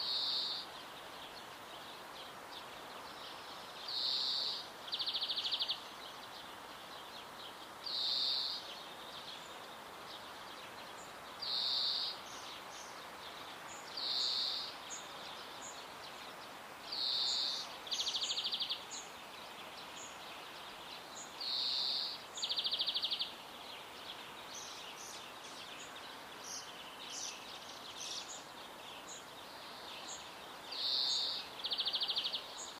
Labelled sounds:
European Greenfinch (Chloris chloris)